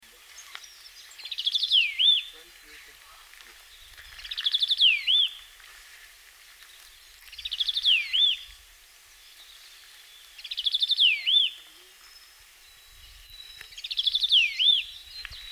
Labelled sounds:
Streaked Laughingthrush (Trochalopteron lineatum)
- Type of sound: call, song
- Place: pangot uttarakhand, India
- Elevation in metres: 2200
- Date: 2016-04-08 07:00
- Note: Habitat- Slopy meadows & rocky cliffs.Few rhododendrons & other short trees